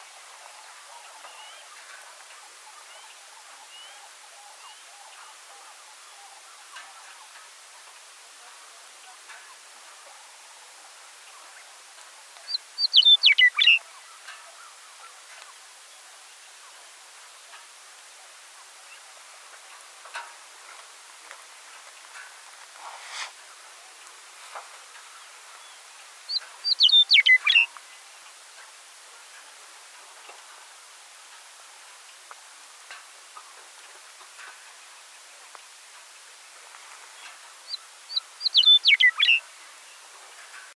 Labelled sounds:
Western Meadowlark (Sturnella neglecta)